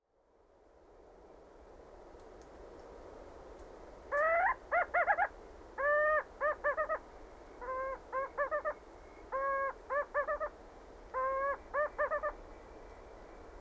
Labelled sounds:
Common Diving Petrel (Pelecanoides urinatrix)
- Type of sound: call, song
- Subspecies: chathamensis
- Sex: female
- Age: adult
- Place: Sweetwater Conservation Covenant, Chatham Island, New Zealand
- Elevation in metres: 240
- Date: 2022-10-08 23:00